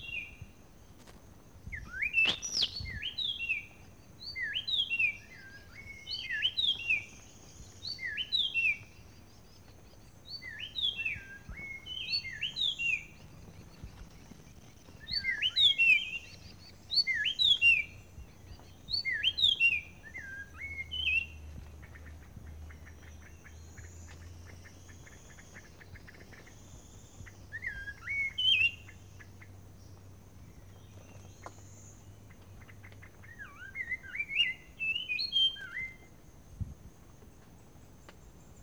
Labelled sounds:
Grey-breasted Wood Wren (Henicorhina leucophrys)
- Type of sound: song